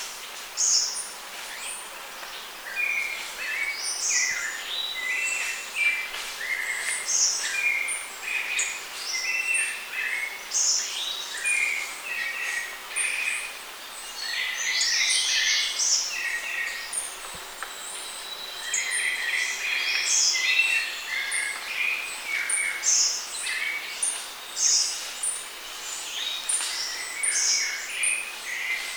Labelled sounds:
Aztec Thrush (Ridgwayia pinicola)
- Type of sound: call